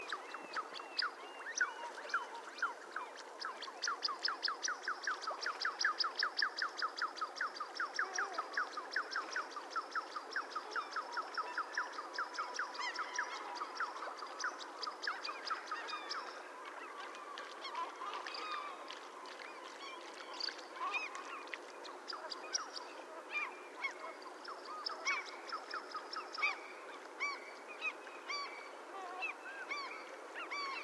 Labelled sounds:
Common Shelduck (Tadorna tadorna)
- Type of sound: call
- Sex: female, male
- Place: Kristoffervalen, Karlsøy, Troms, Norway
- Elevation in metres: 0
- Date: 2017-05-19 22:30